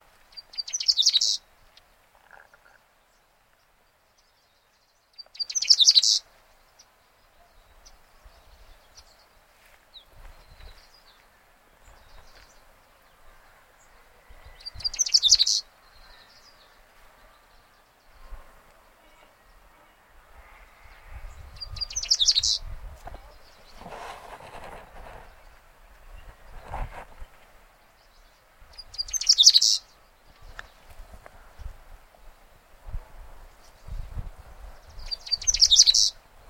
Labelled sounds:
Cinnamon-breasted Bunting (Emberiza tahapisi)
- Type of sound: song
- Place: Dhofar, Tawi Atayr, Oman
- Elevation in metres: 600
- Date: 2013-02-07 13:00